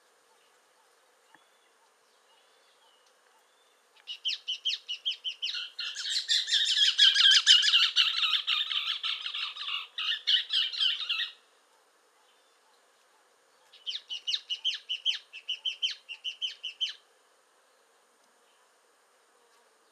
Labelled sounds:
Rusty-backed Spinetail (Cranioleuca vulpina)